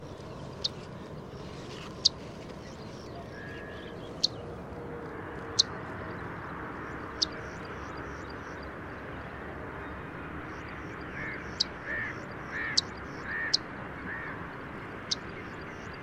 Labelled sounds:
Delicate Prinia (Prinia lepida)
- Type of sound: call
- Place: Sohar Sun Farm, Oman
- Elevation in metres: 20
- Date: 2009-12-27 06:50
- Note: Calls of a single bird, perhaps alarmed by presence of recordist. Song of another individual in background